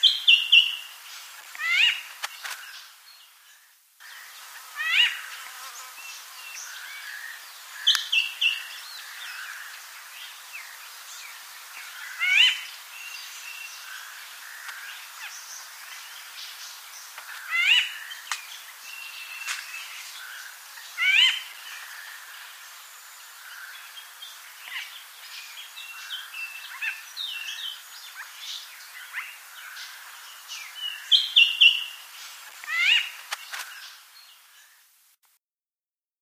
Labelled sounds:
Waller's Starling (Onychognathus walleri)
- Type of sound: call